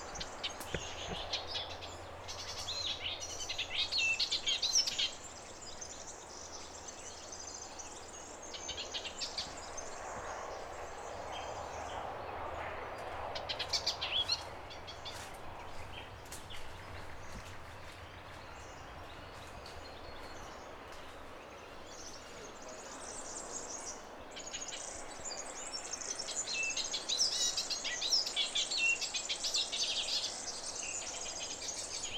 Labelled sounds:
Western Olivaceous Warbler (Iduna opaca)
- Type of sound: call, song
- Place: Campiña de Carmona (near Carmona), Sevilla, Andalucía, Spain
- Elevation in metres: 40
- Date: 2015-04-25 14:30